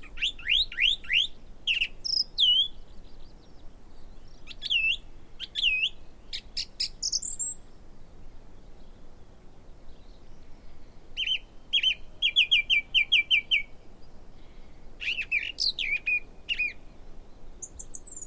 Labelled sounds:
Song Thrush (Turdus philomelos)
- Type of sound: song